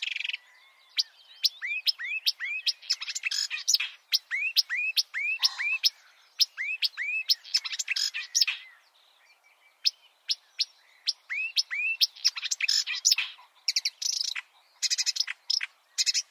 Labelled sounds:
Marsh Warbler (Acrocephalus palustris)
- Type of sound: song